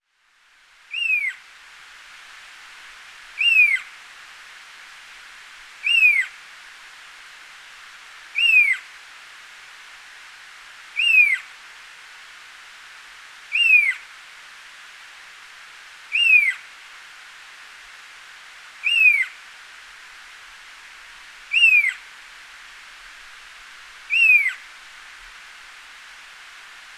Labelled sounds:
Ocellated Tapaculo (Acropternis orthonyx)
- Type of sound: call
- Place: Napo, Guacamayos ridge, Ecuador
- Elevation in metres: 2300
- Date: 2024-03-11 08:11